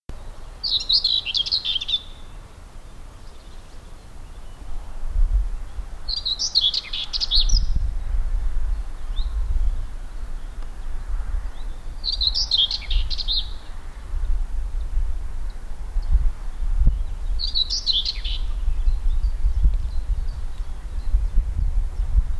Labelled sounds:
Common Whitethroat (Curruca communis)
- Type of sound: song
- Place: Biscarrosse, Landes forest, Aquitaine, France
- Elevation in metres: 20
- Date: 2015-05-18 11:00
- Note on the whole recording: Song coming from the thick vegetation along a canal between two lakes